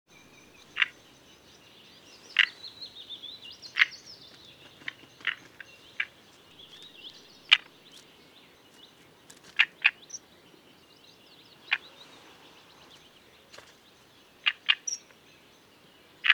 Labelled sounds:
Great Reed Warbler (Acrocephalus arundinaceus)
- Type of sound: call
- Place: Ryholm, Västergötland, Sweden
- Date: 2012-05-17 15:54